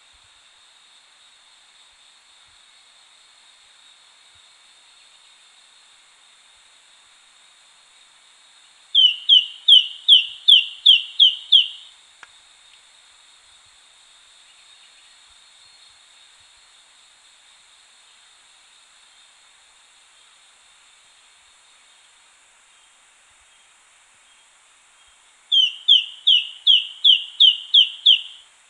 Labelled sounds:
Bare-crowned Antbird (Gymnocichla nudiceps)
- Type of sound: song